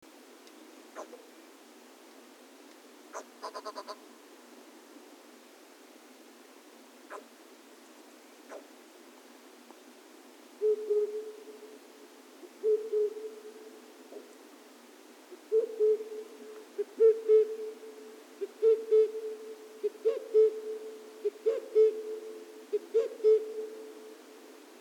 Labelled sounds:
Oriental Cuckoo (Cuculus optatus)
- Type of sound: call, song
- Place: Lieksa, Pielisen Karjala, North Karelia, Finland
- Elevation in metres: 160
- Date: 2001-06-06 02:00